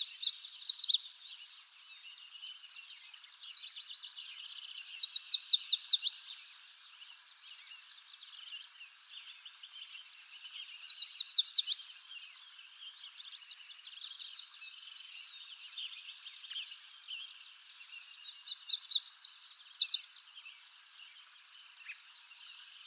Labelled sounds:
American Yellow Warbler (Setophaga aestiva)
- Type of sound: dawn song